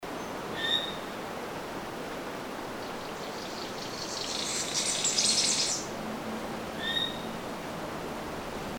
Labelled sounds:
King of Saxony Bird-of-paradise (Pteridophora alberti)
- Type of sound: song
- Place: near Kumul Lodge, Enga province, Papua New Guinea
- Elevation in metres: 2400
- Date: 2008-07-31 12:00